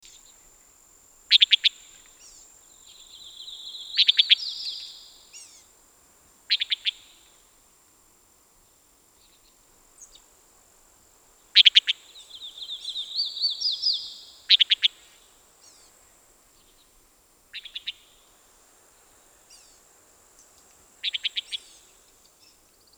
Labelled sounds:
Antillean Nighthawk (Chordeiles gundlachii)
- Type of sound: song
- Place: Lucayan Estates, West Grand Bahama, Bahamas
- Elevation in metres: 10
- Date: 2016-05-16 20:15
- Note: songs from a bird in flight over open pine forest